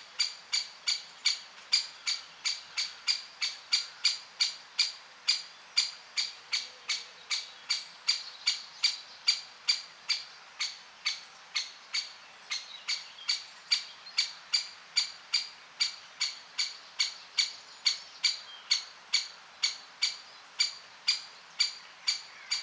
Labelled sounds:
Great Spotted Woodpecker (Dendrocopos major)
- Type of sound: call